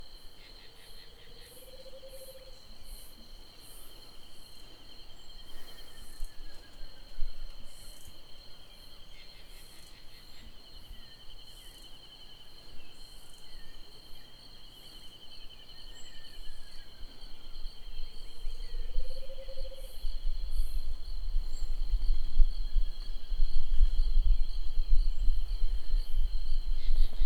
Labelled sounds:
Scaled Antpitta (Grallaria guatimalensis)
- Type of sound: song
- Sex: male
- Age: adult
- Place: Andes, Heliconia, Antioquia, Colombia
- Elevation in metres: 1900
- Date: 2017-07-03 06:00
- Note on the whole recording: Male heard on forest edge of andean pre montane forest, from the ground. Also S.stilesi at background. I amplify the cut